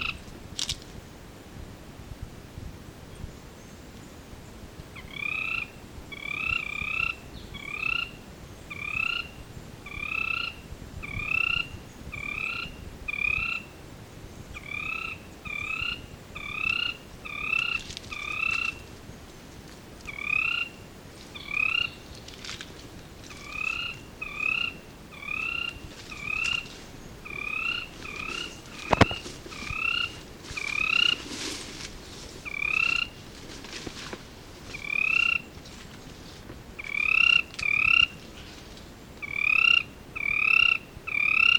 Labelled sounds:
Spillmann's Tapaculo (Scytalopus spillmanni)
- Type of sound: song